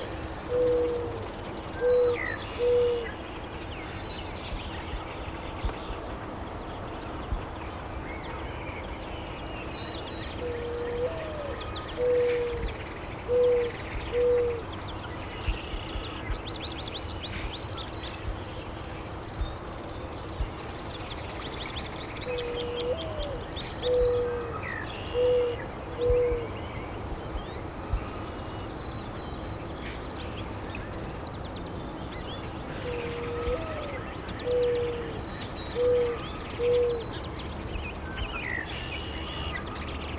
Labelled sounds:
Chipping Sparrow (Spizella passerina)
- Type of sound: song